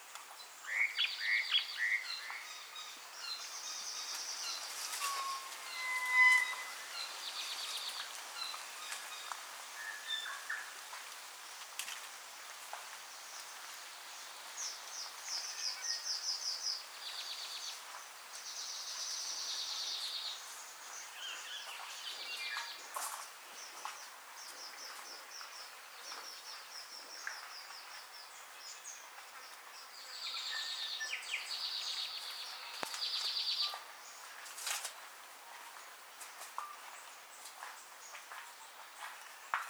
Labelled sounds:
North Island Kokako (Callaeas wilsoni)